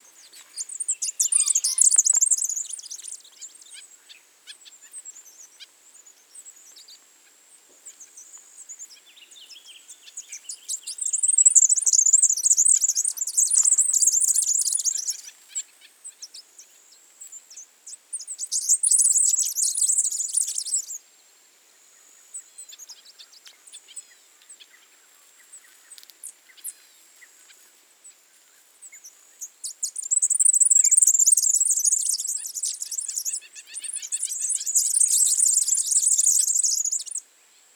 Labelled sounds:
Red-backed Fairywren (Malurus melanocephalus)
- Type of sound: song
- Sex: male
- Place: Mareeba Wetland Reserve, Queensland, Australia
- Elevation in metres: 400
- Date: 2009-09-08 15:30